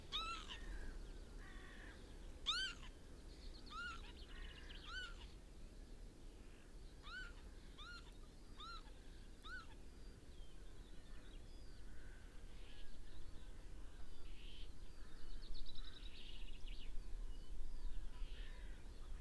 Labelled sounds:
Northern Lapwing (Vanellus vanellus)
- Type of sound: call
- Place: Ryedale District (near Helperthorpe), North Yorkshire, England, United Kingdom
- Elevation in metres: 80
- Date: 2014-05-30 09:16